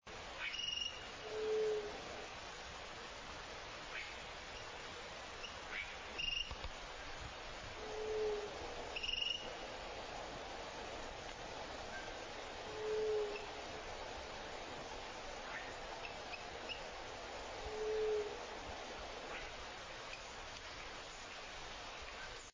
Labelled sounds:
Grey-fronted Dove (Leptotila rufaxilla)
- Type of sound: call, song
- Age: adult
- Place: Cataratas Argentinas, Sendero Macuco, Parque Nacional Iguazú, Misiones, Argentina
- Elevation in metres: 190
- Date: 1998-08-08 09:00
- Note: Calls of one dove in the undergrowth